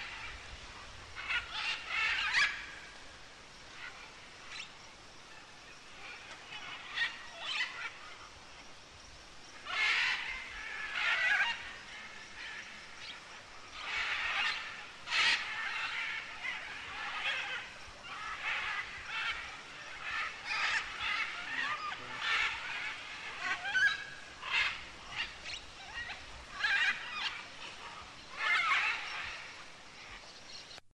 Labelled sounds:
Red-and-green Macaw (Ara chloropterus)
- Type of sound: call